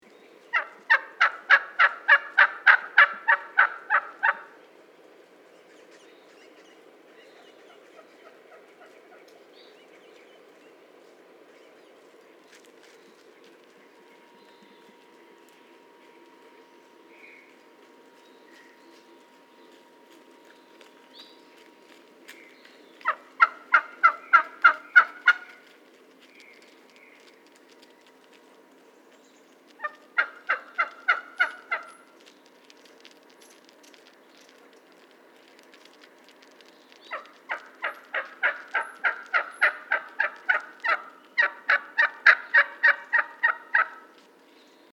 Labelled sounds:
Wild Turkey (Meleagris gallopavo)
- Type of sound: call
- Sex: female
- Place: Madera Canyon, Santa Cruz Co., Arizona, United States
- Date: 2009-06-03 06:10
- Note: calls from female birds